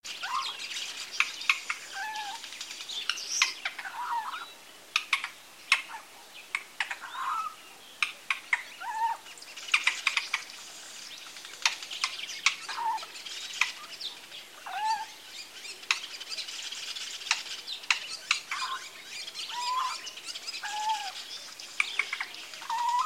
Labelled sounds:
Grey-headed Bushshrike (Malaconotus blanchoti)
- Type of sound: call
- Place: Grahamstown (near Alicedale), Western District, Eastern Cape, South Africa
- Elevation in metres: 340
- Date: 2015-02-24 10:00